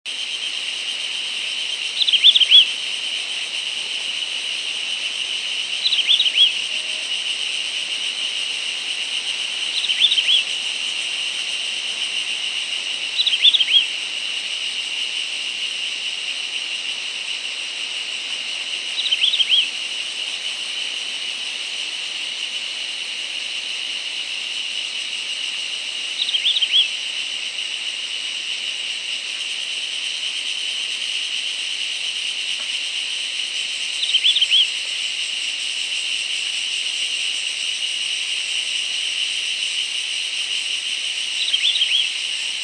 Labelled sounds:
Chin Hills Wren-Babbler (Spelaeornis oatesi)
- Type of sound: song
- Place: Kanpetlet, Mindat, Chin State, Myanmar
- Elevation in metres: 1880
- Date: 2018-04-03 09:00